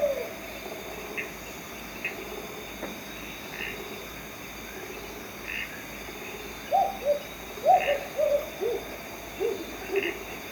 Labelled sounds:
African Wood Owl (Strix woodfordii)